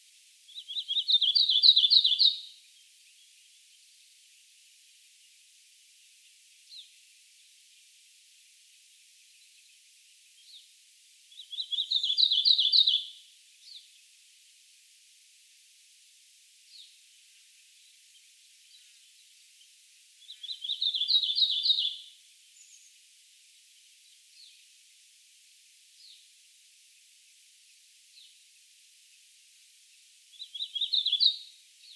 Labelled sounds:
Painted Whitestart (Myioborus pictus)
- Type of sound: song
- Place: Huachuca Canyon, Ft Huachuca, Arizona, United States
- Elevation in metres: 1700
- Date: 2015-03-24 08:00